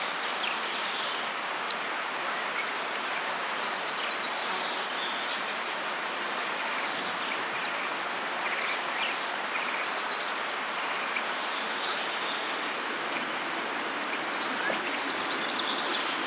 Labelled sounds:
Verdin (Auriparus flaviceps)
- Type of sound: call
- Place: Cherry Creek, Gila County, Arizona, United States
- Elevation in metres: 800
- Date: 2015-05-02 09:15
- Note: High pass filter ran and amplified. Calling from open desert and scattered mesquite Prosopis velutina